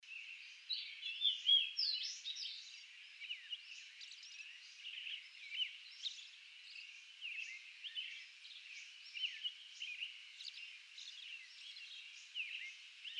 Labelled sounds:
Slate-colored Fox Sparrow (Passerella schistacea)
- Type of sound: song
- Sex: male
- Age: adult
- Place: Lower Penstemon CG, South Hills, Idaho, United States
- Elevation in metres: 2000
- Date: 2018-06-14 04:28
- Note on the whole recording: probably different from any recorded before; a few widely spaced songs; subspecies ?, near localities for schistacea and swarthi (lumped by some, e.g., Unitt 2004)